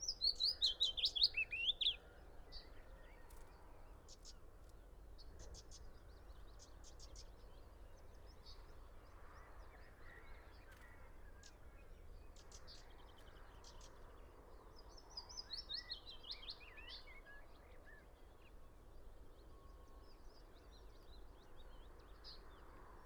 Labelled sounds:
Willow Warbler (Phylloscopus trochilus)
- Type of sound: song